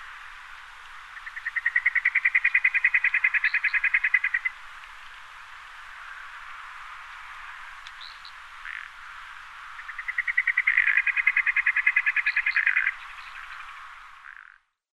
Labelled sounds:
South American Snipe (Gallinago paraguaiae)
- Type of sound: song